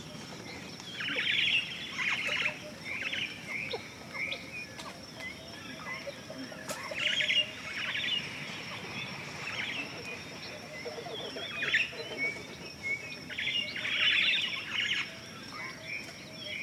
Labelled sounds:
Cape Starling (Lamprotornis nitens)
- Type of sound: call